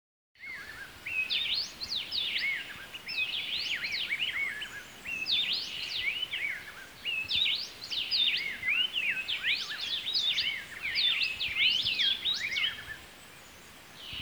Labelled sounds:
Plain-tailed Wren (Pheugopedius euophrys)
- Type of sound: song
- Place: Bosque nublado de Roble, Huancavelica, Peru
- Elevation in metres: 2600
- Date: 2021-08-15 08:00